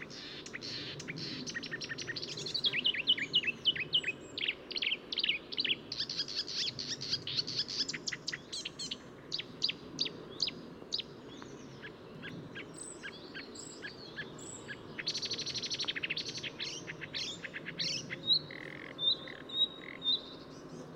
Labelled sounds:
Marsh Warbler (Acrocephalus palustris)
- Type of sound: song